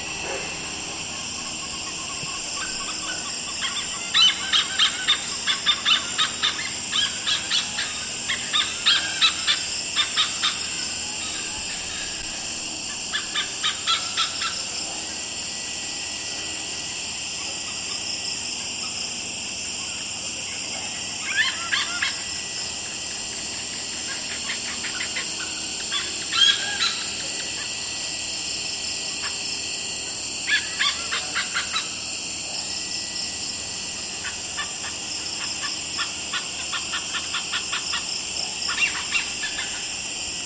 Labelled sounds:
Oriental Pied Hornbill (Anthracoceros albirostris)
- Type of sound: call
- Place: Menanggol tributary, Lower Kinabatangan River, Sabah, Borneo, Malaysia
- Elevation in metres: 10
- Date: 2013-08-21 08:00